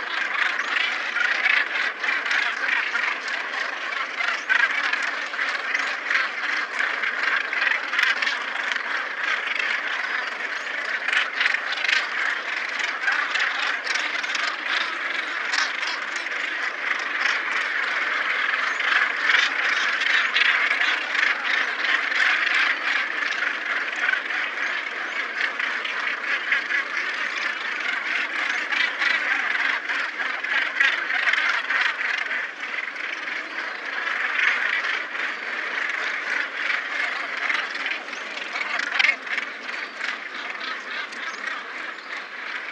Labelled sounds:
Northern Gannet (Morus bassanus)
- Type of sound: call